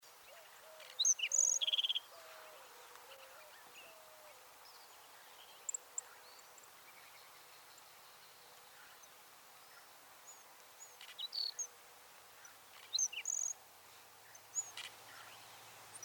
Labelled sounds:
Black-throated Sparrow (Amphispiza bilineata)
- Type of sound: song
- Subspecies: deserticola
- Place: Agua Caliente C. P., San Diego, California, United States
- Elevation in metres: 400
- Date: 1997-04-16